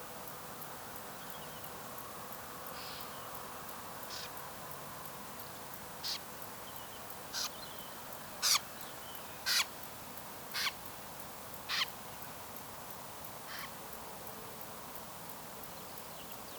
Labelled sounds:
Common Snipe (Gallinago gallinago)
- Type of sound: nocturnal flight call
- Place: Gif-sur-Yvette, Essonne, Île-de-France, France
- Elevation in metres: 70
- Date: 2021-01-09 18:00